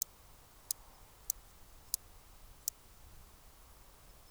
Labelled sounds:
Large Marsh Grasshopper (Stethophyma grossum)
- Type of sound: calling song
- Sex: male
- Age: adult
- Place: Witte Veen, Netherlands
- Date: 1991-09-20
- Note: 4 tikken, vrij zacht, laatste deel v.opn. leeg